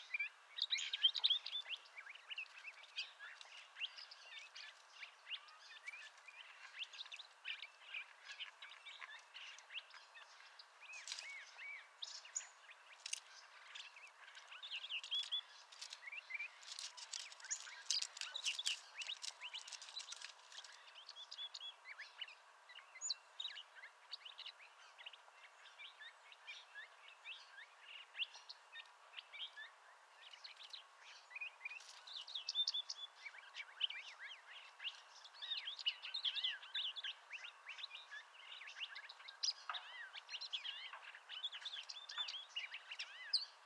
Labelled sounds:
Curve-billed Thrasher (Toxostoma curvirostre)
- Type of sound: song